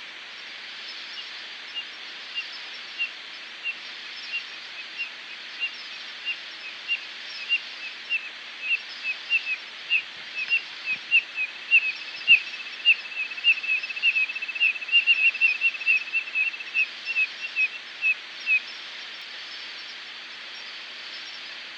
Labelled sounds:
Spotted Nothura (Nothura maculosa)